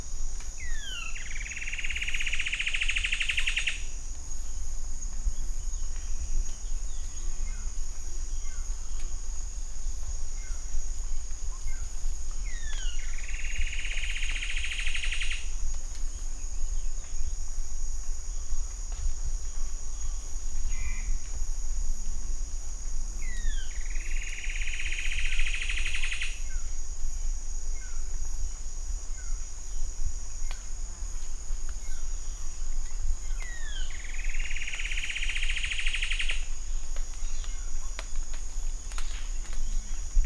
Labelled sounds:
Common Paradise Kingfisher (Tanysiptera galatea)
- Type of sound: song
- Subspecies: browningi
- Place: Foli, Halmahera, Indonesia
- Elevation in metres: 130
- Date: 2010-09-23